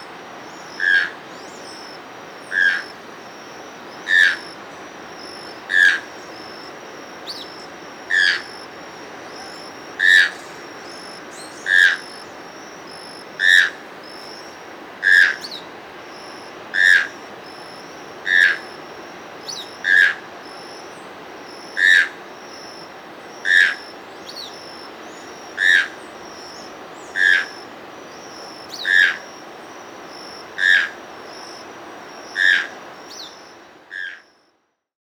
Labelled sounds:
Channel-billed Toucan (Ramphastos vitellinus)
- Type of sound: song